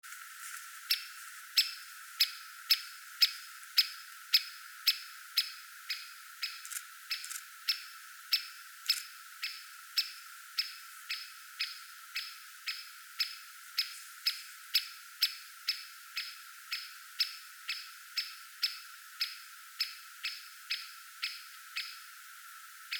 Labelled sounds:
Great Spotted Woodpecker (Dendrocopos major)
- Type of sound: call
- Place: Urzhumskoye lesnichestvo, Zvenigovsky District, Mari El Republic, Russian Federation
- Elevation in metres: 70
- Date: 2014-11-09 10:00